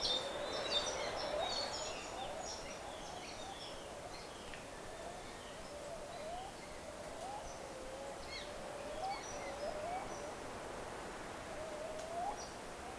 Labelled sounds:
Grey-faced Petrel (Pterodroma gouldi)
- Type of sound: flight call